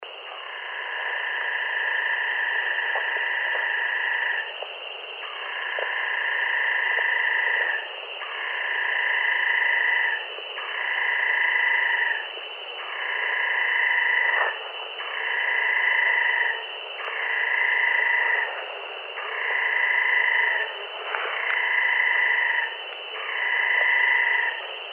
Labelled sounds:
Stiles's Tapaculo (Scytalopus stilesi)
- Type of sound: song
- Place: RNA Arrierito Antioqueño, Anorí, Antioquia, Colombia
- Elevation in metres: 1840
- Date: 2007-06-27 07:20